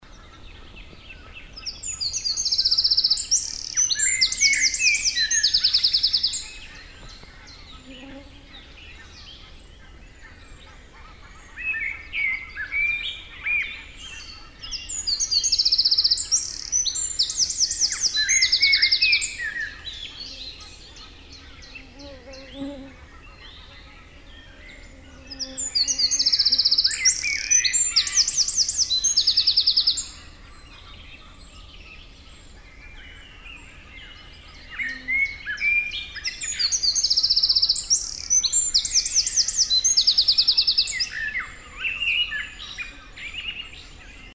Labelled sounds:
Eurasian Wren (Troglodytes troglodytes)
- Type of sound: song
- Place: Hallands Väderö, Sweden
- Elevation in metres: 10
- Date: 2019-05-21 06:25